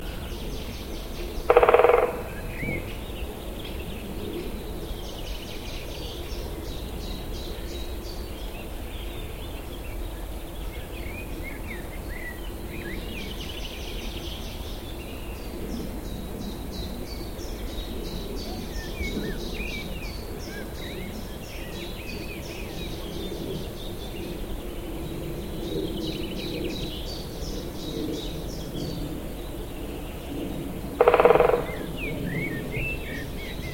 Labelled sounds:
Great Spotted Woodpecker (Dendrocopos major)
- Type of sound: drumming
- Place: Kijfhoek, Meijendel, Zuid-Holland, Netherlands
- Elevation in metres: 0
- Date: 2012-05-20 11:00